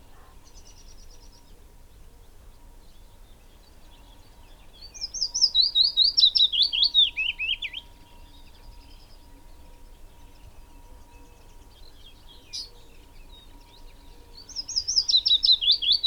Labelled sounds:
Willow Warbler (Phylloscopus trochilus)
- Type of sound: song